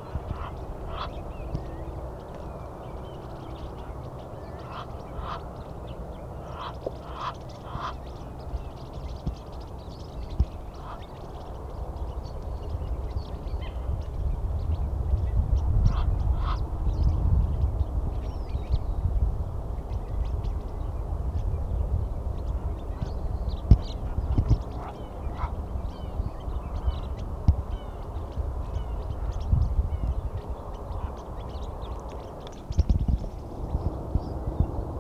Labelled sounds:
Egyptian Goose (Alopochen aegyptiaca)
- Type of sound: call